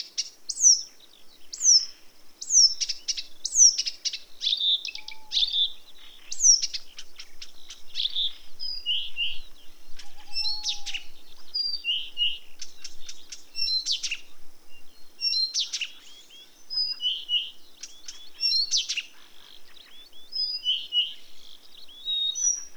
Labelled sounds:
Blyth's Reed Warbler (Acrocephalus dumetorum)